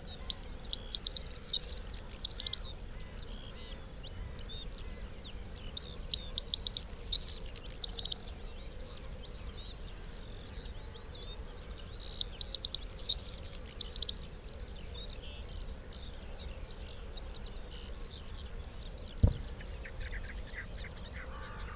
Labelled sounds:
Corn Bunting (Emberiza calandra)